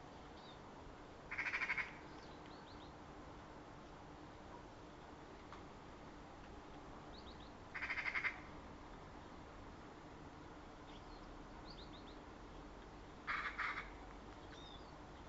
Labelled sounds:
Eurasian Magpie (Pica pica)
- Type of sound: call